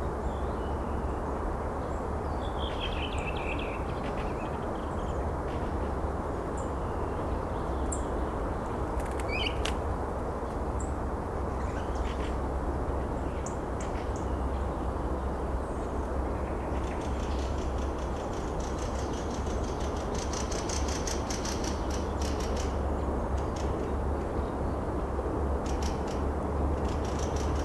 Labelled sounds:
Fieldfare (Turdus pilaris)